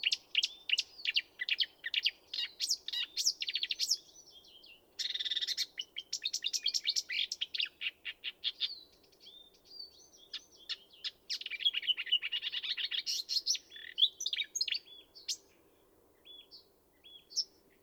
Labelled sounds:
Marsh Warbler (Acrocephalus palustris)
- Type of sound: song